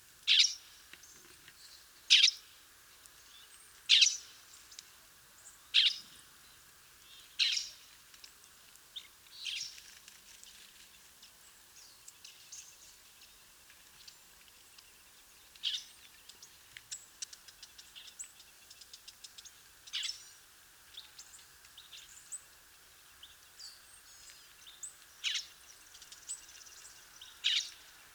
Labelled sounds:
White-throated Towhee (Melozone albicollis)
- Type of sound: call
- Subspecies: albicollis
- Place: Guadalupe Hidalgo, San Lorenzo Cacaotepec, Oaxaca, Mexico
- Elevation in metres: 1600
- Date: 2022-01-08 08:30